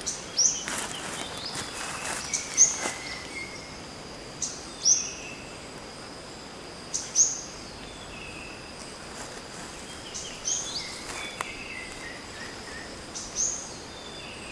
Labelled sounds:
White-winged Tanager (Piranga leucoptera)